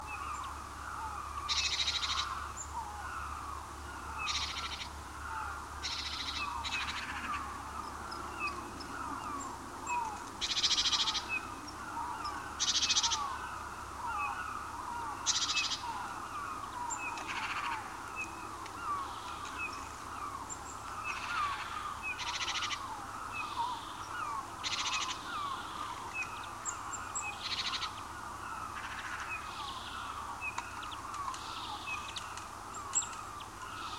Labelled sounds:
Eurasian Bullfinch (Pyrrhula pyrrhula)
- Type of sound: dawn chorus
- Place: Straumsbukta SNI, Norway
- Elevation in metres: 25
- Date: 2012-03-05 05:45